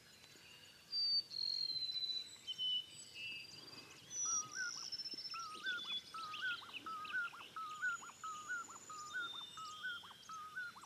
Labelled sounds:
Common Poorwill (Phalaenoptilus nuttallii)
- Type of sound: song